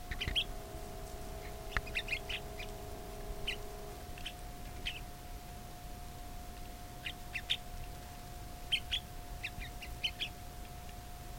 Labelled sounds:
Grey-crowned Rosy Finch (Leucosticte tephrocotis)
- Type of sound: call
- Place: Kevin Rim, Toole County, Montana, United States
- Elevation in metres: 1200
- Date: 2014-12-04 11:22